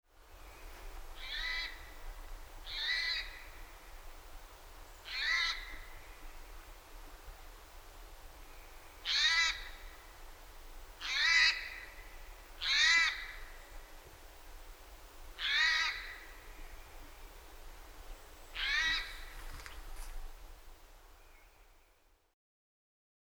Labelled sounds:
Eurasian Jay (Garrulus glandarius)
- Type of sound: flight call
- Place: Gmina Lipowiec Kościelny, mławski, mazowieckie, Poland
- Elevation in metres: 180
- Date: 2018-03-09 08:00